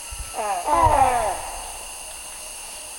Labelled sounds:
Rufous Hornbill (Buceros hydrocorax)
- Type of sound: call
- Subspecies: mindanensis
- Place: PICOP, Philippines
- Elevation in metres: 160
- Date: 2014-03-27 06:45